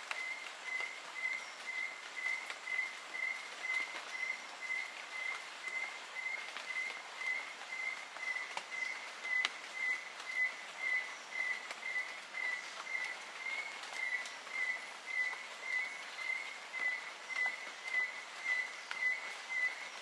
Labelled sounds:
Black-crowned Antpitta (Pittasoma michleri)
- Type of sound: song